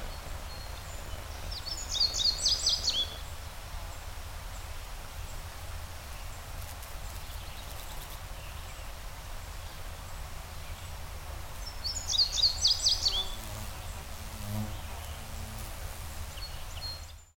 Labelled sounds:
Indigo Bunting (Passerina cyanea)
- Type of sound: song